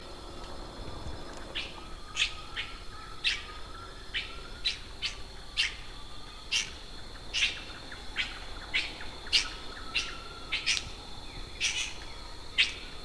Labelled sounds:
Thrush-like Wren (Campylorhynchus turdinus)
- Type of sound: call
- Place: Pantanal, Porto Jofre area, Mato Grosso, Brazil
- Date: 2005-07-29 06:30
- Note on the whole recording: ID certainty 80%. (Archiv. tape 377 side A track 13 seq. A)